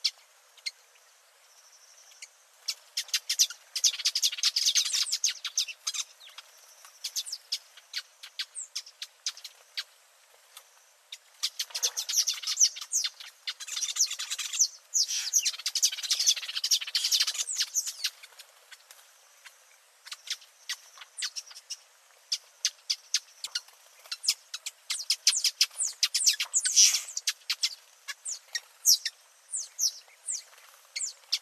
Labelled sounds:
Black-headed Weaver (Ploceus melanocephalus)